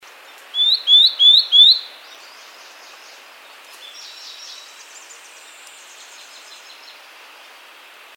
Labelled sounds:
Green Shrike-babbler (Pteruthius xanthochlorus)
- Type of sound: song?
- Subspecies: xanthochlorus
- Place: Wu Yi-Peng, Sichuan, China
- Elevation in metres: 2200
- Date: 2006-04-24 08:30